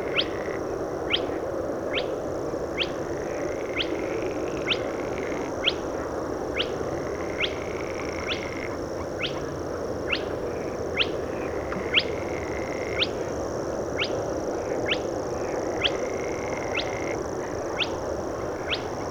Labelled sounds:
Spotted Crake (Porzana porzana)
- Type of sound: song